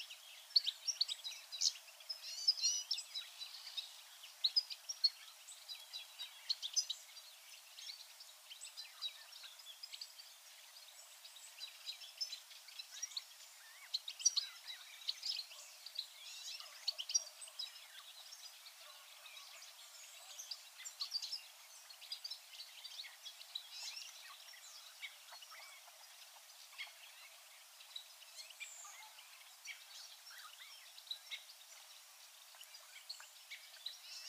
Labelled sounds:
Redwing (Turdus iliacus)